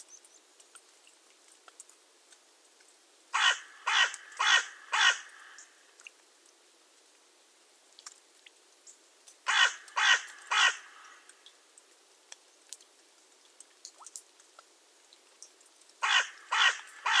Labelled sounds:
Hooded Crow (Corvus cornix)
- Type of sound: call